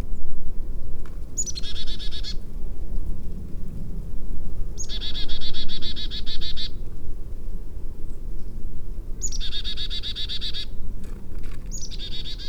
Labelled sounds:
Black-capped Chickadee (Poecile atricapillus)